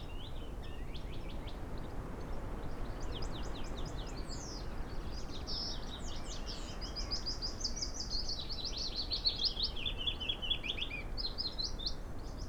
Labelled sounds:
Willow Warbler (Phylloscopus trochilus)
- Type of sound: song